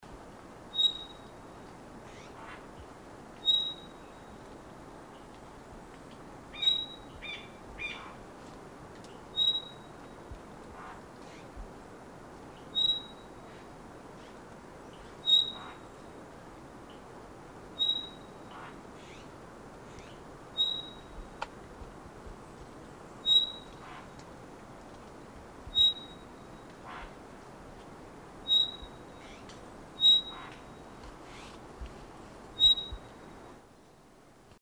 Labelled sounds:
Black-collared Jay (Cyanolyca armillata)
- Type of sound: call
- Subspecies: quindiuna
- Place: Finca Yerbabuenal (sobre Toche), canon del rio Toche, Tolima, Ecuador
- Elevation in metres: 2400
- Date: 1998-06-22 16:32